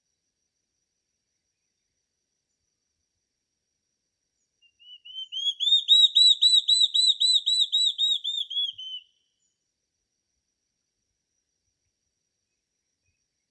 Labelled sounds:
Large-tailed Antshrike (Mackenziaena leachii)
- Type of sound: song